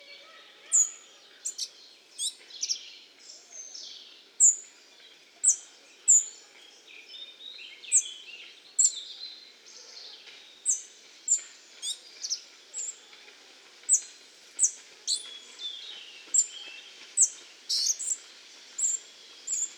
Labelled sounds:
Spotted Flycatcher (Muscicapa striata)
- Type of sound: song
- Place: Ville-d'Avray, Hauts-de-Seine, Île-de-France, France
- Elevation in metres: 130
- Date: 2020-05-17 08:00